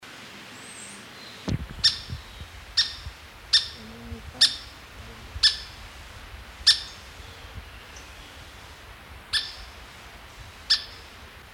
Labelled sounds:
Streaked Flycatcher (Myiodynastes maculatus)
- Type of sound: call, calls
- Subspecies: nobilis
- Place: Magdalena: San Lorenzo ridge, Sierra Nevada de Santa Marta, Colombia
- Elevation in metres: 1650
- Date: 2007-02-15 09:30